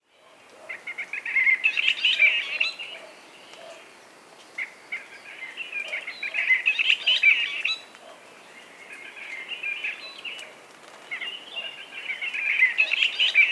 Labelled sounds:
Reunion Bulbul (Hypsipetes borbonicus)
- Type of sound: song
- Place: Roche Merveilleuse, Cilaos, Reunion Island, France
- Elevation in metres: 1400
- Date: 2017-09-28 16:35